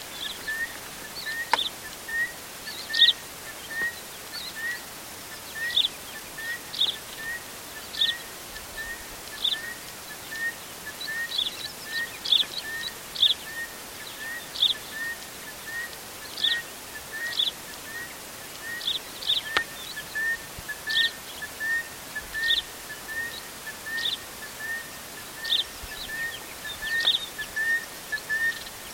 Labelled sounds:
Helmeted Guineafowl (Numida meleagris)
- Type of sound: call
- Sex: female, male
- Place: Graaff-Reinet, Western District, Eastern Cape, South Africa
- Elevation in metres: 800
- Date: 2017-11-18 11:00
- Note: Breeding duet between male and female